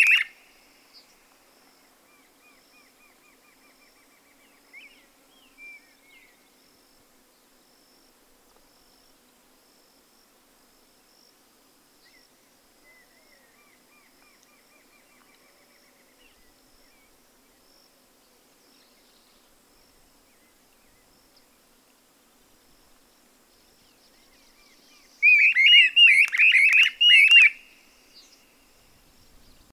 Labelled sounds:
Streamer-tailed Tyrant (Gubernetes yetapa)
- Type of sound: canto